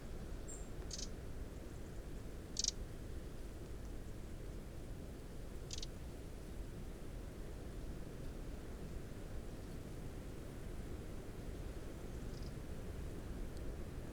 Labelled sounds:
Eurasian Wren (Troglodytes troglodytes)
- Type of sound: call
- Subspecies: troglodytes
- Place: Ryedale District (near West Heslerton), North Yorkshire, England, United Kingdom
- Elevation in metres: 170
- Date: 2020-10-14 07:04